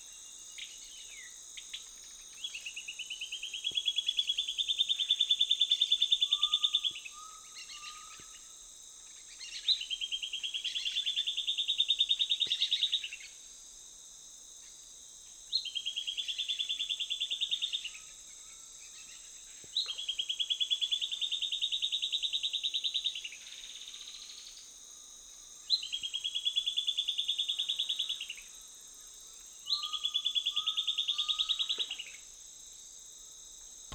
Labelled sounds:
Silvered Antbird (Sclateria naevia)